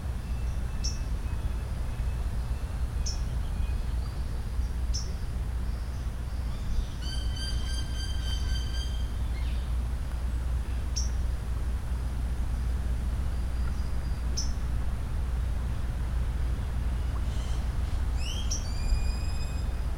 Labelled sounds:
Northern Waterthrush (Parkesia noveboracensis)
- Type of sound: song